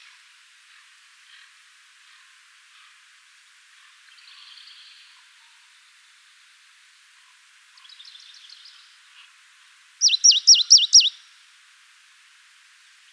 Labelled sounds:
Dusky Warbler (Phylloscopus fuscatus)
- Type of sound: song